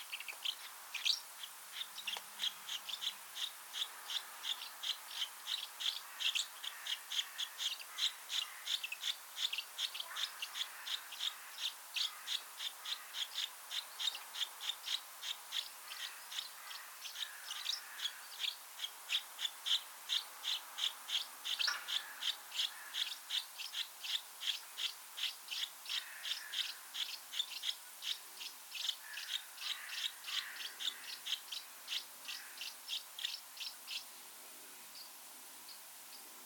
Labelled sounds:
Common House Martin (Delichon urbicum)